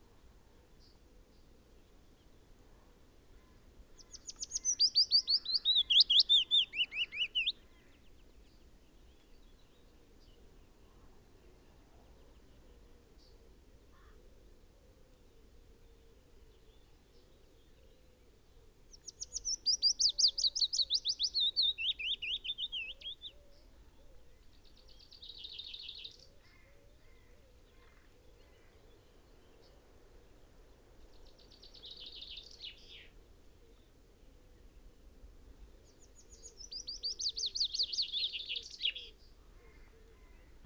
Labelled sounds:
Willow Warbler (Phylloscopus trochilus)
- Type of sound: song